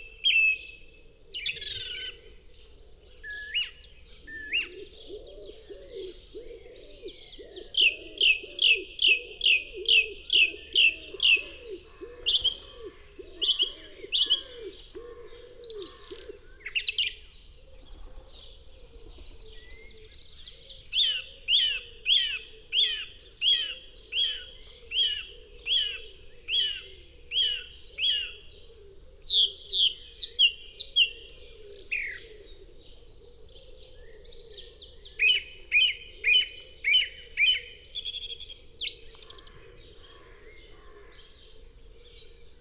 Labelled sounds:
Song Thrush (Turdus philomelos)